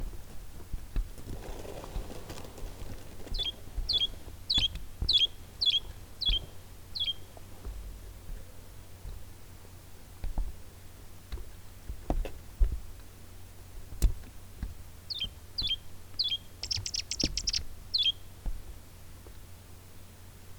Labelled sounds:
Black-hooded Sierra Finch (Phrygilus atriceps)
- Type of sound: song
- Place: Sajama NP, Oruro, BO, Bolivia
- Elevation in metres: 4300
- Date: 2005-12-08 06:56
- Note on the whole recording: track T577. Habitat: Polylepis. Weather: Clear. Perch height: 1m. Distance to observer: 20m. Id-ed by: Sight. Sex of main vocalizer: M. Number vocalizing: 1